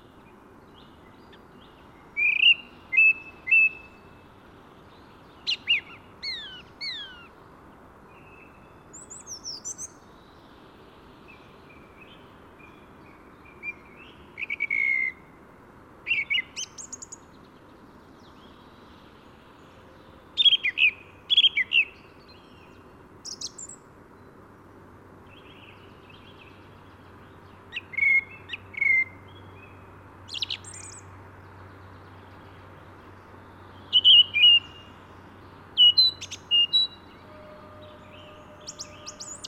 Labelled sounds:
Song Thrush (Turdus philomelos)
- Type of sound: song